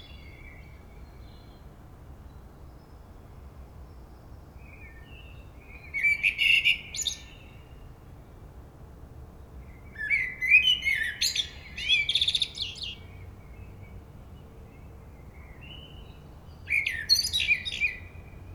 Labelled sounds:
Common Blackbird (Turdus merula)
- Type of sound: song